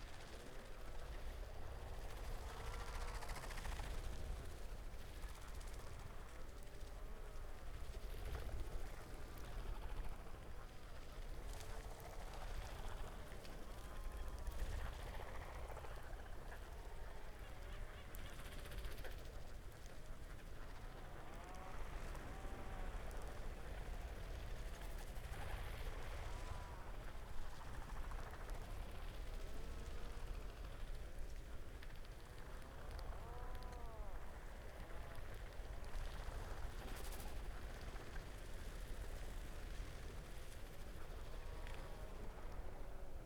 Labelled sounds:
Atlantic Puffin (Fratercula arctica)